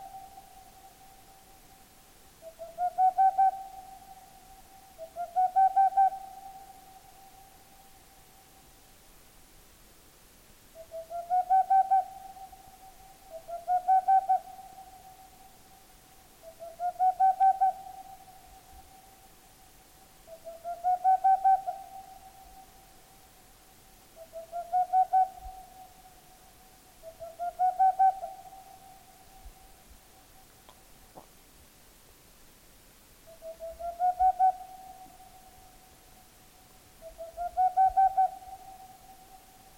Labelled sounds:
Boreal Owl (Aegolius funereus)
- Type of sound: song